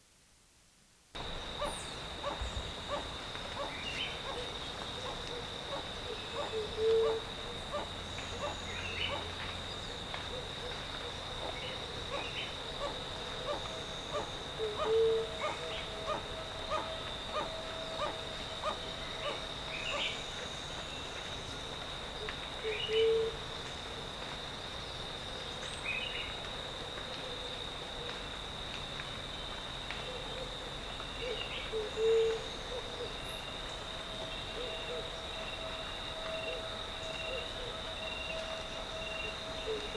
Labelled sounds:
Crimson-rumped Toucanet (Aulacorhynchus haematopygus)
- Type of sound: song
- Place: Corregimiento de Bitaco, Finca Montebello, Chicoral, La Cumbre, Valle del Cauca, Colombia
- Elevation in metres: 2020
- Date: 2003-02-08